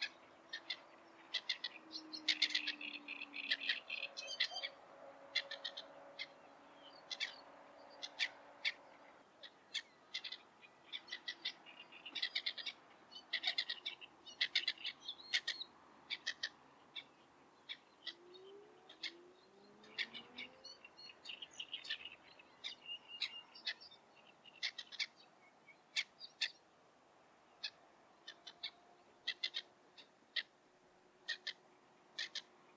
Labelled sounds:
Black-headed Gull (Chroicocephalus ridibundus)
- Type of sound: flight call